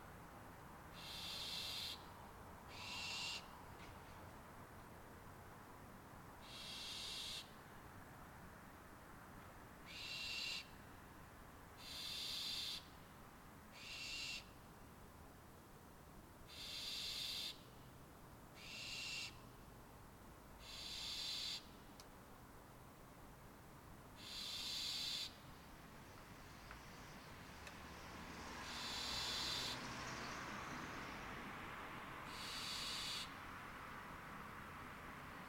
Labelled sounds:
Western Barn Owl (Tyto alba)